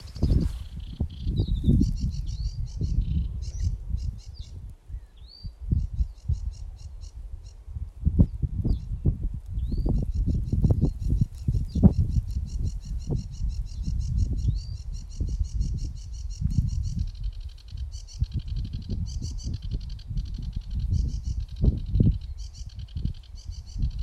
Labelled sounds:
Sedge Warbler (Acrocephalus schoenobaenus)
- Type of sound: song
- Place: Karlstad, Värmlands län, Sweden
- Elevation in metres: 50